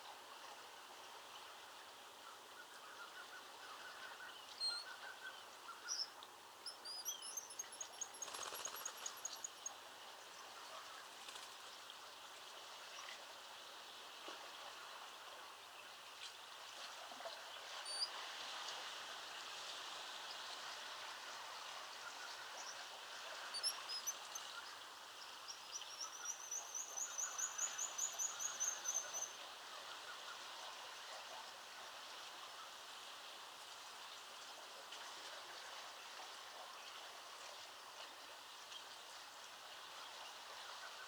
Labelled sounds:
Black Guillemot (Cepphus grylle)